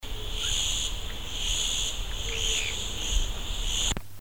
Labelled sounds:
Pale-eyed Pygmy Tyrant (Atalotriccus pilaris)
- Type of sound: call
- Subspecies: pilaris
- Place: Reserva Los Besotes_Vereda Los Besotes (Cerro Los Besotes), municipio Valledupar, Cesar, Colombia
- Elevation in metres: 360
- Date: 2001-05-22 10:19